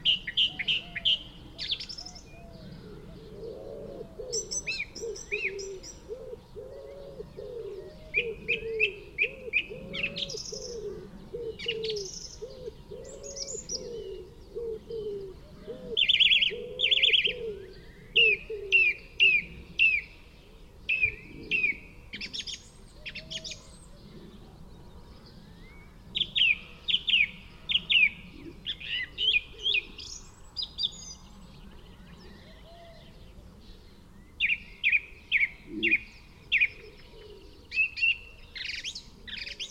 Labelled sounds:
Song Thrush (Turdus philomelos)
- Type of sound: song